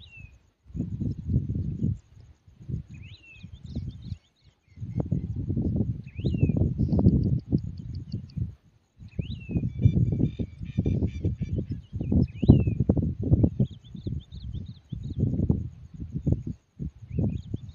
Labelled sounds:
Yellow-throated Longclaw (Macronyx croceus)
- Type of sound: song